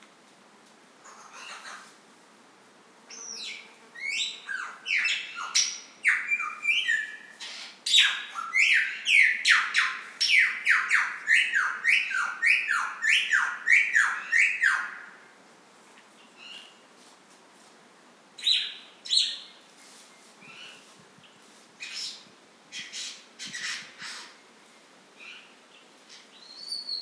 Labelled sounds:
Superb Lyrebird (Menura novaehollandiae)
- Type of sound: song